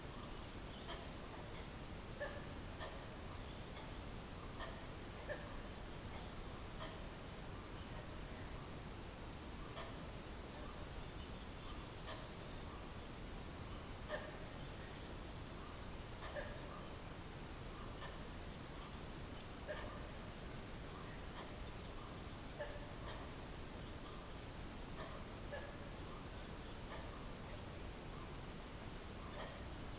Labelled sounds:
Rufous-necked Hornbill (Aceros nipalensis)
- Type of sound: call
- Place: Wangdue Phodrang, Bhutan
- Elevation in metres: 1300
- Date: 2017-02-25 13:30
- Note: This recording came from a Static-Sensor placed at a site near Ada Lake, Lomtshokha, Tsirang, Bhutan (precise co-ords currently unavailable) Not filtered Time of day may be GMT Rufous-necked Hornbill?